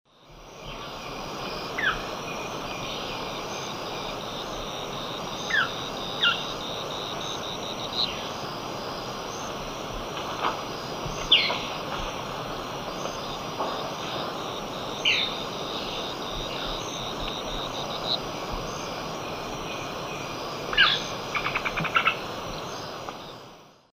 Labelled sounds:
Black Antbird (Cercomacroides serva)
- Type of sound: call
- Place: Napo: Archidona, Ecuador
- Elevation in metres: 600